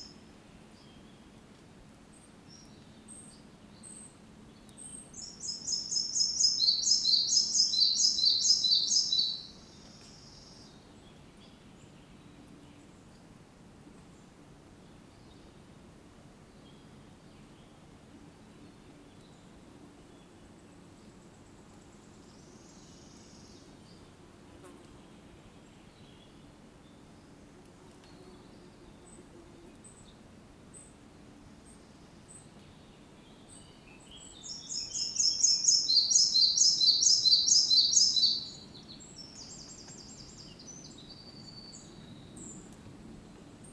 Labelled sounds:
Red-breasted Flycatcher (Ficedula parva)
- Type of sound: song